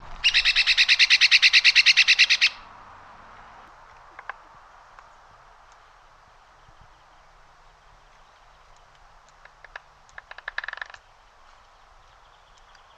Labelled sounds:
Arizona Woodpecker (Leuconotopicus arizonae)